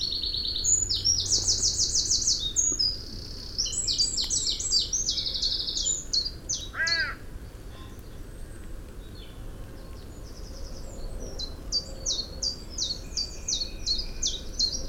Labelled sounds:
Common Chiffchaff (Phylloscopus collybita)
- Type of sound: song